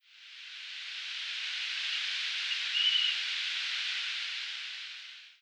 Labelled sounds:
Water Rail (Rallus aquaticus)
- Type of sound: flight call, nocturnal flight call
- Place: Tychy Hetmańska (near Tychy), Tychy, śląskie, Poland
- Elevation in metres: 260
- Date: 2019-07-26 01:14